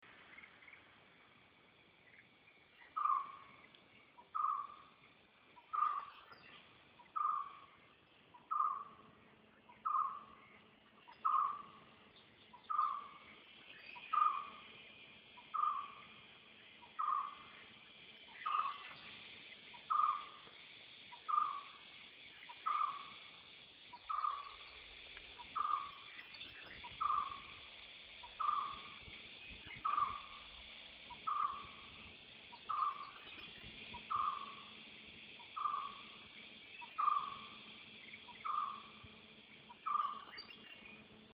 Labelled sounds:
Brown-headed Barbet (Psilopogon zeylanicus)
- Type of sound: call
- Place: Neturlim VP (near Curpem), South Goa, Goa, India
- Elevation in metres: 480
- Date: 2013-04-16 10:00
- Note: Forest Type: Semi-evergreen